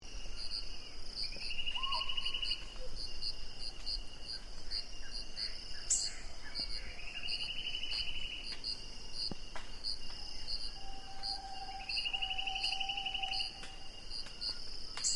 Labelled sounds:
Trilling Gnatwren (Ramphocaenus melanurus)
- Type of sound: song
- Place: Cristalino Jungle Lodge, MT, Brazil
- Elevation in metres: 260
- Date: 2011-09-28 06:29
- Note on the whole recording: Fairly distant bird along the Taboca trail, singing in undergrowth in terra firme forest